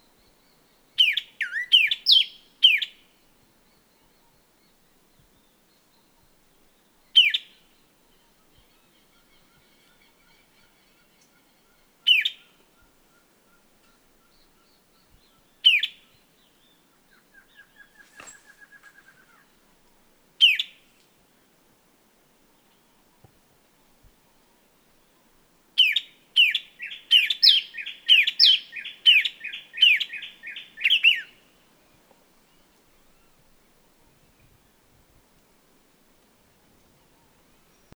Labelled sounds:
Long-billed Wren (Cantorchilus longirostris)
- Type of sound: canto